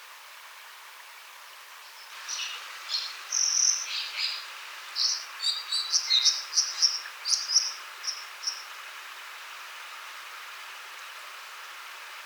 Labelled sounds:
White-throated Dipper (Cinclus cinclus)
- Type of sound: flight call, song
- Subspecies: cinclus
- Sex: male
- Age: adult
- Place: Målselv, Troms og Finnmark, Norway
- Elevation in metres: 60
- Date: 2020-05-01 06:00
- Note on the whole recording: Singing under bridge, flying up river in end of recording with typical calls 1:31 . MixPre3 II and Telinga stereo handheld